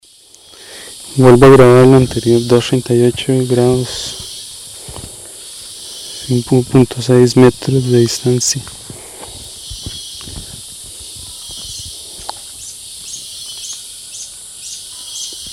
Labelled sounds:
Long-billed Hermit (Phaethornis longirostris)
- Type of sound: song
- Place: La Selva Biological Station, Sarapiqui, Heredia, Costa Rica
- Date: 2010-05-27 8:35